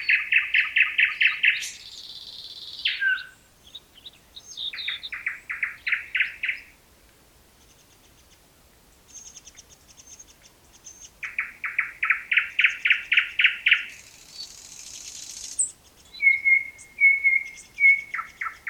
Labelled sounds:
Thrush Nightingale (Luscinia luscinia)
- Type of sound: song